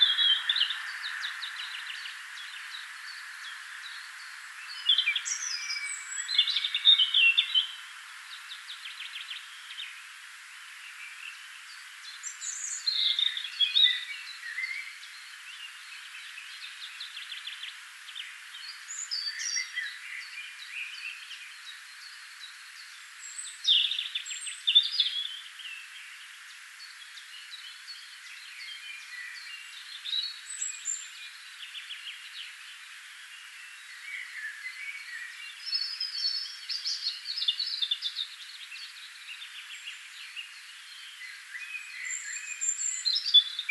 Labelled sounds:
European Robin (Erithacus rubecula)
- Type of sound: song